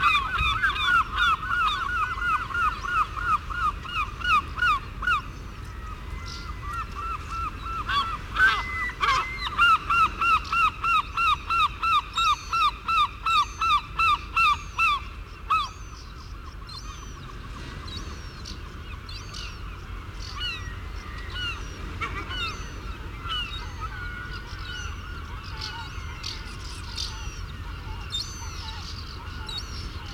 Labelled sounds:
Common House Martin (Delichon urbicum)